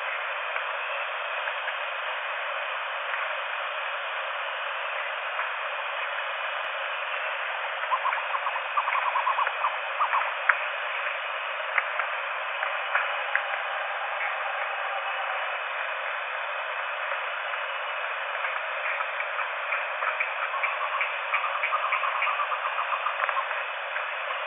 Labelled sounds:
'Santa Marta' Screech-Owl (Megascops sp)
- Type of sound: call